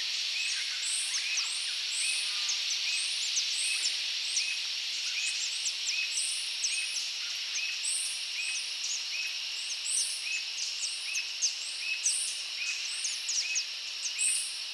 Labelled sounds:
Mato Grosso Swift (Chaetura viridipennis)
- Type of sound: call